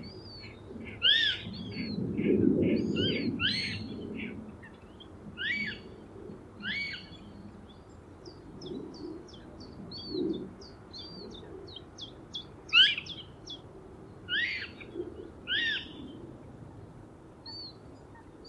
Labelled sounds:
Western Marsh Harrier (Circus aeruginosus)